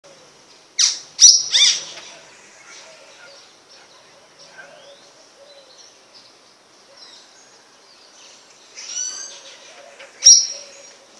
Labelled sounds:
Black-headed Saltator (Saltator atriceps)
- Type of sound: call
- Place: Santa Rita de Copán, Honduras
- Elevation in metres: 650
- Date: 2014-10-15 06:30
- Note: A immature bird´s call. This bird was accompanied by two adults